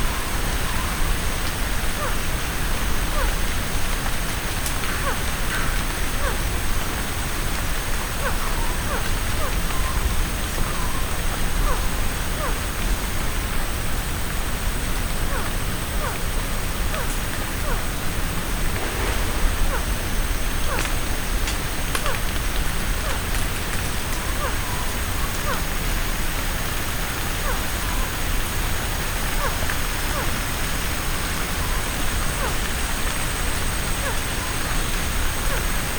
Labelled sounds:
Slaty-tailed Trogon (Trogon massena)
- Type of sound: call